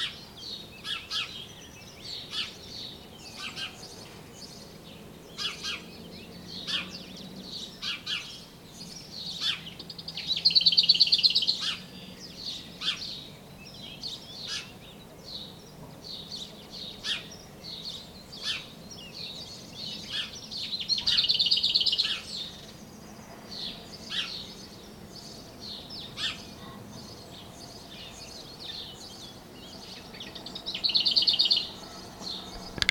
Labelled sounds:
House Sparrow (Passer domesticus)
- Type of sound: call